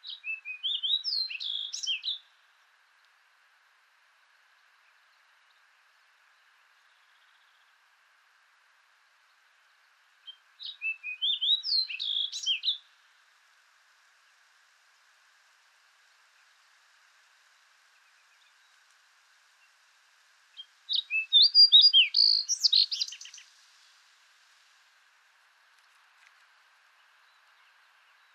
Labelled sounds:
Slate-colored Fox Sparrow (Passerella schistacea)